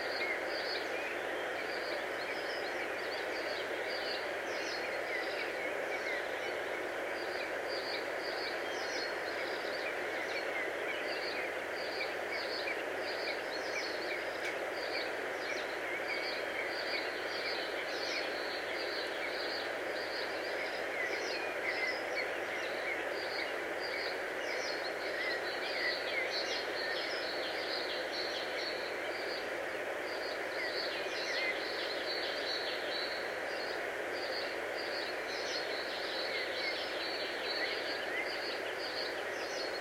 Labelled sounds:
Common Reed Bunting (Emberiza schoeniclus)
- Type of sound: song